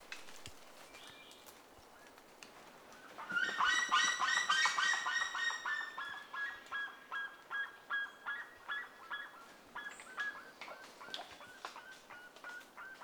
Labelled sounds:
Cauca Guan (Penelope perspicax)
- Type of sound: alarm call
- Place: Parque Regional Barbas-Bremen, Filandia, Quindio, Colombia
- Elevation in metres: 1800
- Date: 2013-01-22 16:30
- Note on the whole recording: Ref OHM273. Natural vocalization. Distance to Mic: 15 m. Five individuals in the ground flew to the trees. Low Montane Cloud Forest. Sunny weather. Not filtering